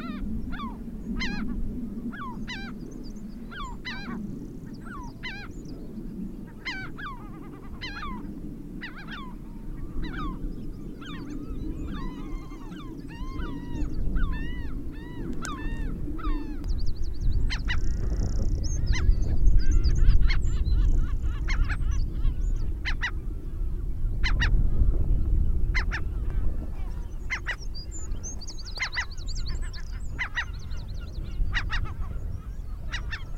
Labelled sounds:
Laughing Gull (Leucophaeus atricilla)